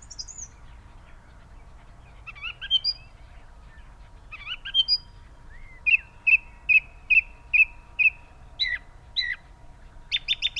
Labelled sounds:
Song Thrush (Turdus philomelos)
- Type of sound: song